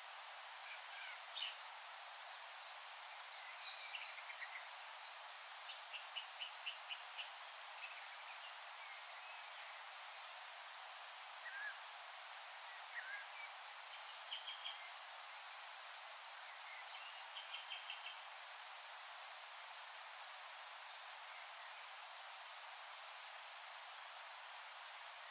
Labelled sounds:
Song Thrush (Turdus philomelos)
- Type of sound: song